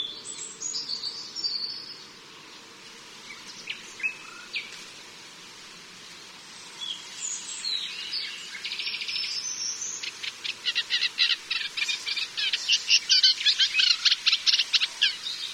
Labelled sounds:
African Reed Warbler (Acrocephalus baeticatus)
- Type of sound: song